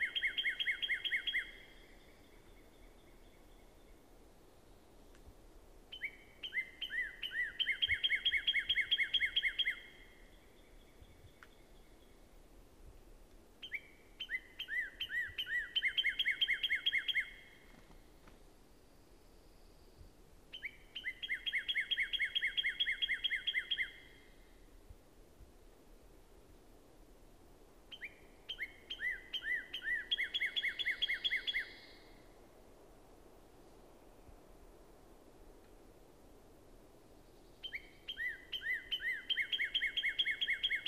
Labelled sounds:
Northern Cardinal (Cardinalis cardinalis)